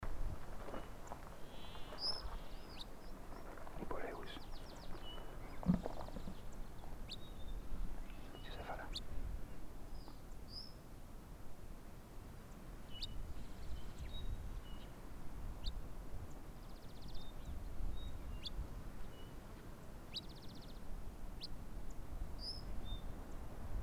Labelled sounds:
White-winged Black Tyrant (Knipolegus aterrimus)
- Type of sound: song
- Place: Rio Seco, Yavi, Jujuy, Argentina
- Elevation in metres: 3500
- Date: 2012-02-14 10:00